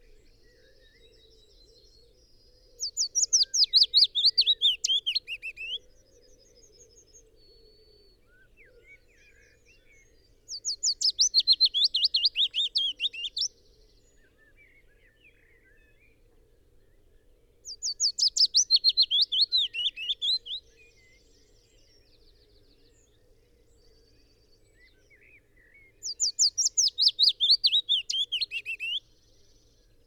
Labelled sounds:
Willow Warbler (Phylloscopus trochilus)
- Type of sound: song
- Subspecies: trochilus
- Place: Ryedale District, (near Helperthorpe), North Yorkshire, England, United Kingdom
- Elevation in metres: 80
- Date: 2019-05-16 04:58